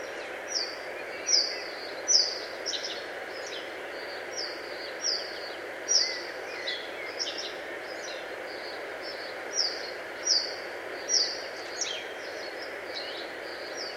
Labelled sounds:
Common Reed Bunting (Emberiza schoeniclus)
- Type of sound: song
- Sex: male
- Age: adult
- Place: Straumsbukta SNI, Norway
- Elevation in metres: 10
- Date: 2013-05-29 17:00